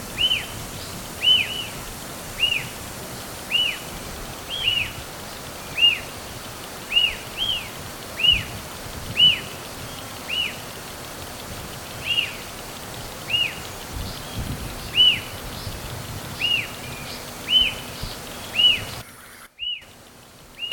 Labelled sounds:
White-crested Elaenia (Elaenia albiceps)
- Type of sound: duet, song
- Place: Altos de Lircay, Chile
- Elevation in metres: 1400
- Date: 2022-12-19 11:00